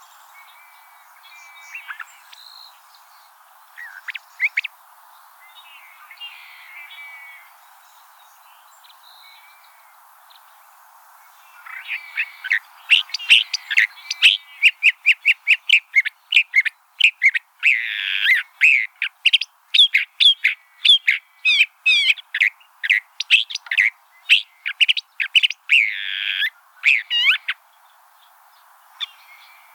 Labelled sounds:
California Thrasher (Toxostoma redivivum)
- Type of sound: song